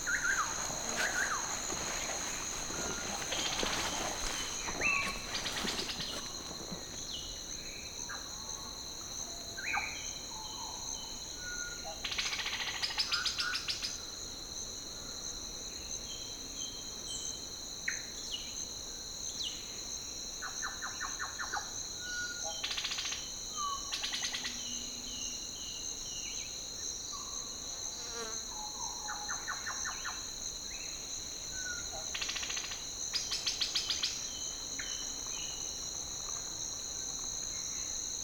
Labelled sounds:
Tagula Shrikethrush (Colluricincla discolor)
- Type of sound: song
- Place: Tagula Island., Milne Bay Province, Papua New Guinea
- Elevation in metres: 300
- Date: 2017-05-06 06:30